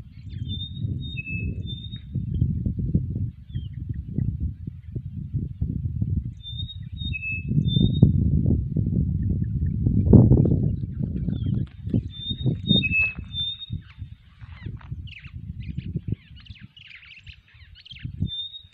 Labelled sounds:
Rosy-patched Bushshrike (Telophorus cruentus)
- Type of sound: song